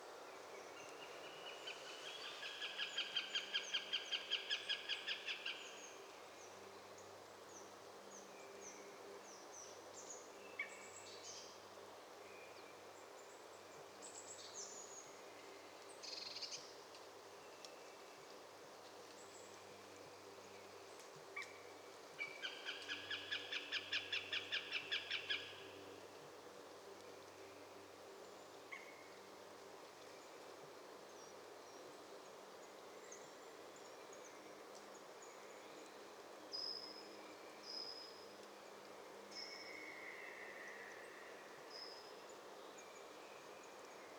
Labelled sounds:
Northern Goshawk (Accipiter gentilis)
- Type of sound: flight call, song
- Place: Gazeran, Yvelines, Île-de-France, France
- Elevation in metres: 180
- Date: 2021-01-30 09:00